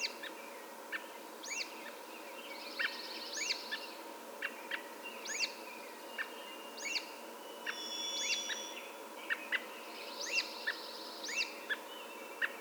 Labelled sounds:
Varied Thrush (Ixoreus naevius)
- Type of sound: song